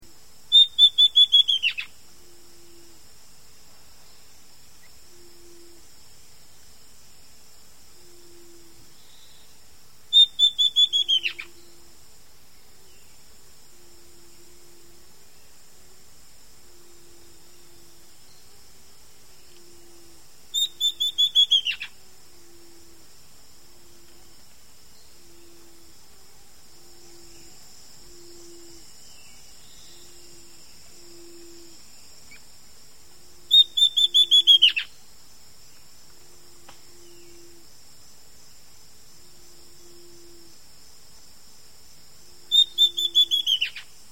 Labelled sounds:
Southern Chestnut-tailed Antbird (Sciaphylax hemimelaena)
- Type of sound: song
- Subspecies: hemimelaena
- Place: Sajta, Cochabamba, Bolivia
- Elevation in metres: 250
- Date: 1994-12-05 17:00